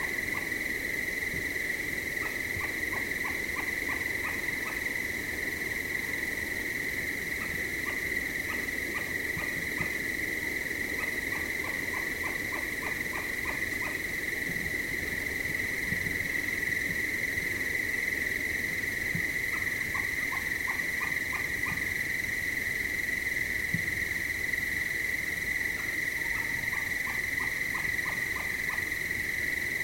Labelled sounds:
Western Screech Owl (Megascops kennicottii)